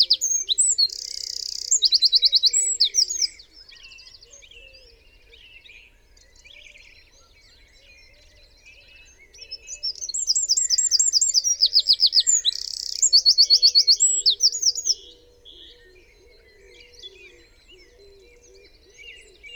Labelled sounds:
Eurasian Wren (Troglodytes troglodytes)
- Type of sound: song